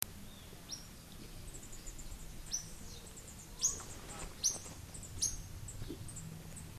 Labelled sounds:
Yellow-olive Flatbill (Tolmomyias sulphurescens)
- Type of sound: call
- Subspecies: confusus
- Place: Galan, Santander, Yariguies, 06º38’N, 73º19’W, Colombia
- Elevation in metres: 1250